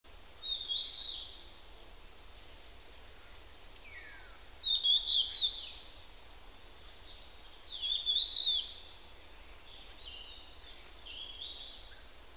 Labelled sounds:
Crested Lark (Galerida cristata)
- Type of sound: flight call
- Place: arroyo algarbe, hinojos, huelva, andalucía, Spain
- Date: 2016-09-20